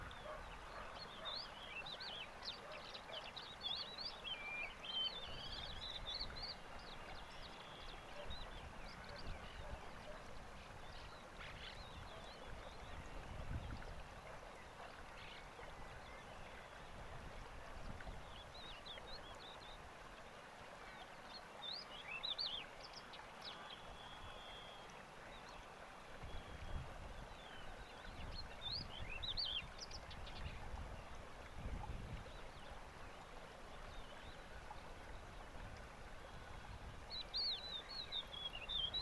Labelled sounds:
Crested Lark (Galerida cristata)
- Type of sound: imitation, song
- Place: L'horta de Godella (near Godella), Valencia, Comunidad Valenciana, Spain
- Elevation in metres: 30
- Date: 2021-06-14 19:30